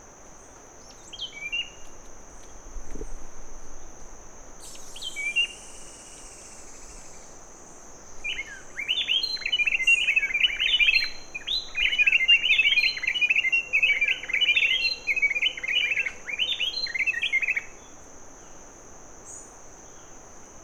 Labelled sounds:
Grey-breasted Wood Wren (Henicorhina leucophrys)
- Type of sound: song